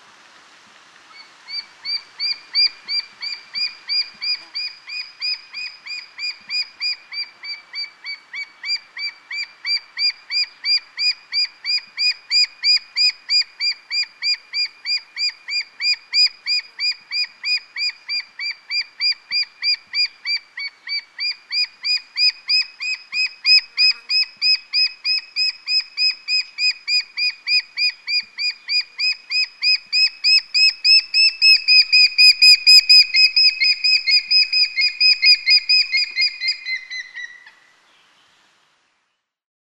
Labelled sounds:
Pale-billed Hornbill (Lophoceros pallidirostris)